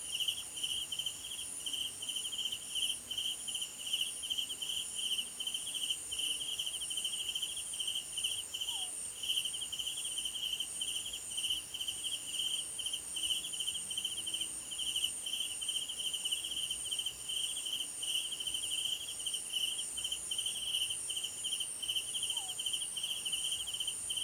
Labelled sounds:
Collared Scops Owl (Otus lettia)
- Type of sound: song